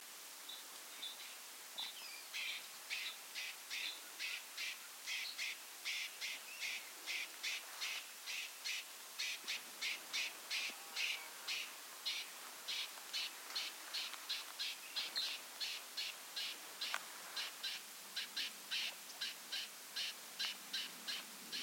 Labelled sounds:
Bewick's Wren (Thryomanes bewickii)
- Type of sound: call
- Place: Bill Williams River NWR, Arizona, United States
- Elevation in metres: 150
- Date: 2012-11-30 08:00